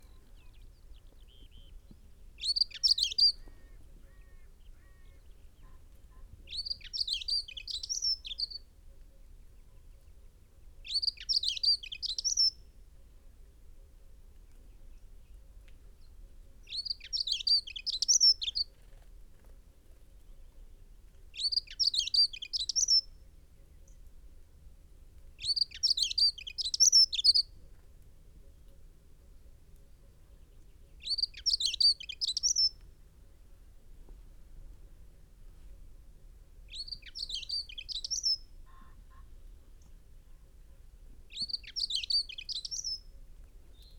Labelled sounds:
Dunnock (Prunella modularis)
- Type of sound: call
- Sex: male
- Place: Ryedale District (near Helperthorpe), North Yorkshire, England, United Kingdom
- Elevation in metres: 80
- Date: 2014-03-11 06:47